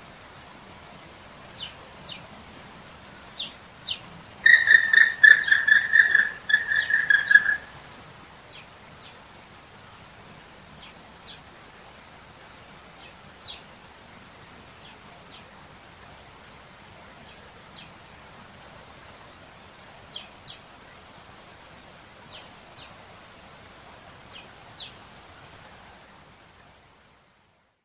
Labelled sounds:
Black Woodpecker (Dryocopus martius)